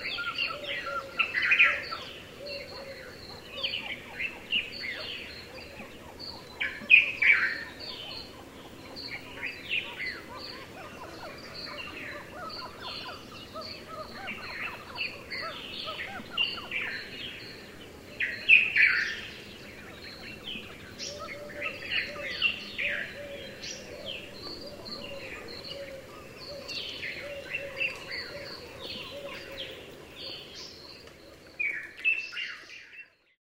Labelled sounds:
White-spectacled Bulbul (Pycnonotus xanthopygos)
- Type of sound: song